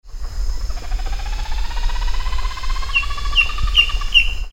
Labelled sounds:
Peruvian Recurvebill (Simoxenops ucayalae)
- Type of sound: song
- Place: ARCC, Madre de Dios, Peru
- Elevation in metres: 150
- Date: 2009-07-27 10:55